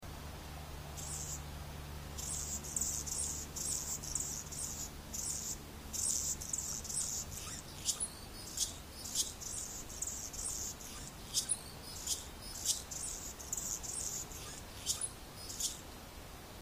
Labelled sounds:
Anna's Hummingbird (Calypte anna)
- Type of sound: song
- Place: Uplands Park, Oak Bay, Vancouver Island, British Columbia, Canada
- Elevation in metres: 10
- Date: 2014-10-05 12:30